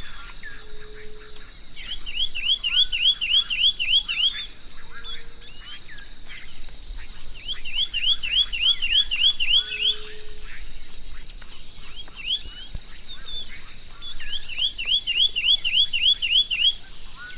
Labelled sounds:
Lemon-chested Greenlet (Hylophilus thoracicus)
- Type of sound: song